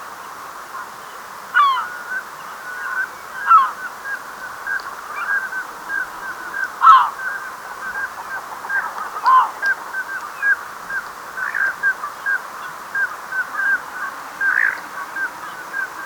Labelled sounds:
Common Scoter (Melanitta nigra)
- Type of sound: song